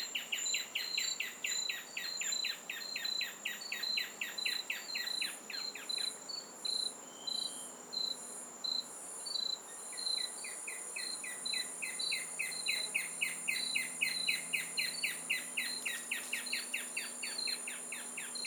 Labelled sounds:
Cocoa Woodcreeper (Xiphorhynchus susurrans)
- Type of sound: song